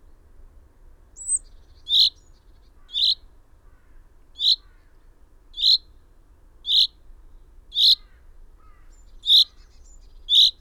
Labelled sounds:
Common Chaffinch (Fringilla coelebs)
- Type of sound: call